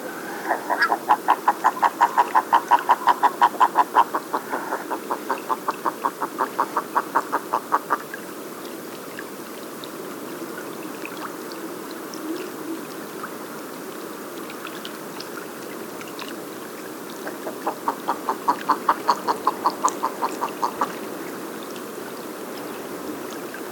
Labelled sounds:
King Eider (Somateria spectabilis)
- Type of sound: call
- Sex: female
- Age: adult
- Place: Longyearbyen, Svalbard, Norway
- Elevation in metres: 20
- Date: 2019-06-19 05:30
- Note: ZOOM F4 TELINGA MK2